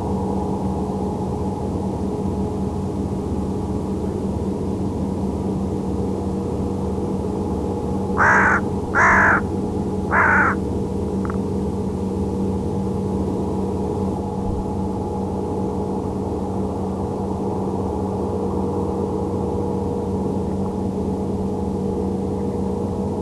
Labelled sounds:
Hooded Crow (Corvus cornix)
- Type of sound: call